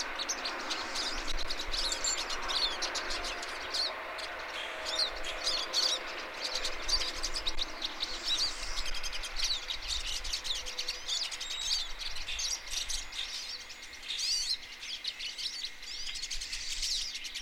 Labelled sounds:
Pine Siskin (Spinus pinus)
- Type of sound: song